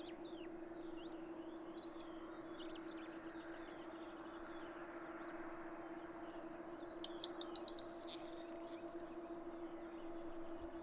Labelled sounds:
Corn Bunting (Emberiza calandra)
- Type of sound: song